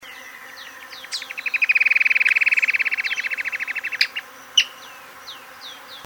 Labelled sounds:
Straight-billed Woodcreeper (Dendroplex picus)
- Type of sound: song
- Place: Serra dos Carajás. Road to Salobo, Brazil
- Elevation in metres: 700
- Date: 2005-10-26 15:56
- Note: In bushes in 'canga' (cerrado-like vegetation on outcrops of iron ore)